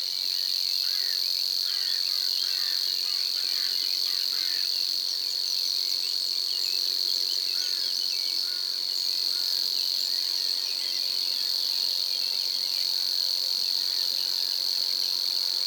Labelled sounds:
Savi's Warbler (Locustella luscinioides)